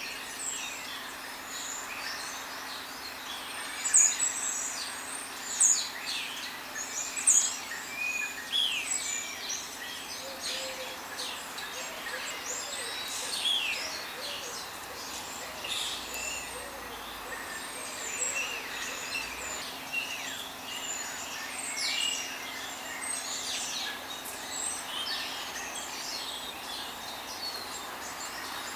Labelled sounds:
Spotless Starling (Sturnus unicolor)